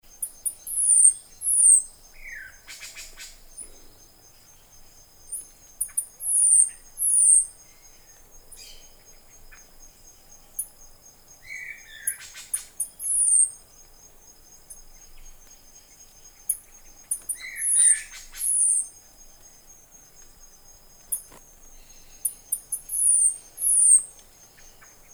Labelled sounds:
Pectoral Sparrow (Arremon taciturnus)
- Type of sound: song
- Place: Guaramiranga, Guaramiranga, Ceará, Brazil
- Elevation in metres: 850
- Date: 2016-05-31 19:00